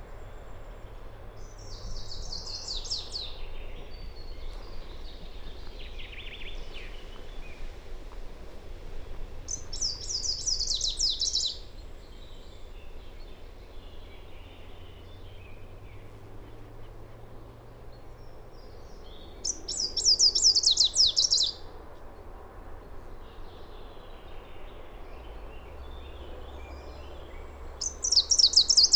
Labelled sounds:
Greenish Warbler (Phylloscopus trochiloides)
- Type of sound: song